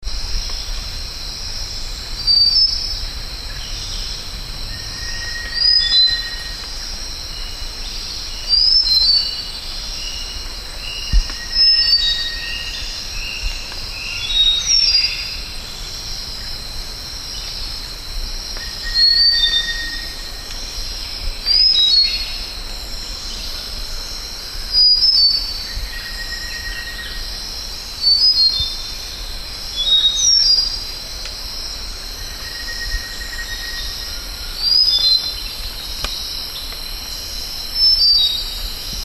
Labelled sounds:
Rufous-chested Flycatcher (Ficedula dumetoria)
- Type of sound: song
- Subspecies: muelleri
- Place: Kubah National Park, Sarawak, Malaysia
- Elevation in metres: 300
- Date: 2010-05-01